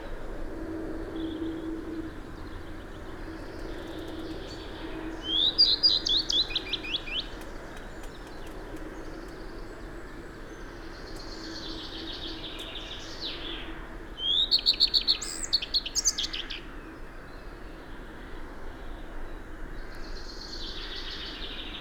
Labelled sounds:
Common Redstart (Phoenicurus phoenicurus)
- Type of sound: song